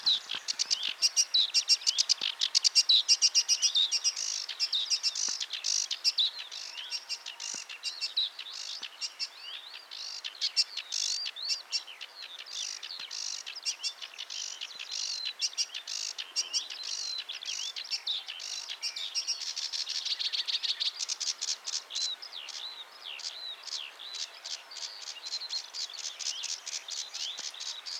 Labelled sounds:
Sedge Warbler (Acrocephalus schoenobaenus)
- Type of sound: song
- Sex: male
- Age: adult
- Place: Polder nahe Stolpe bis zur Brücke, Germany
- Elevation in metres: 0
- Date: 2023-05-26 10:03